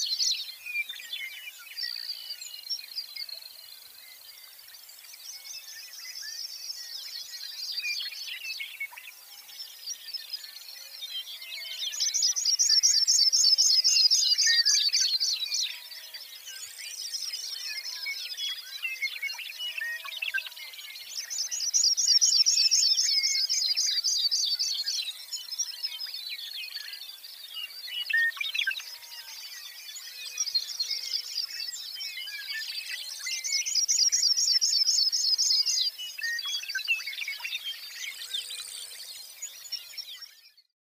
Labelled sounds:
Sprague's Pipit (Anthus spragueii)
- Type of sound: flight song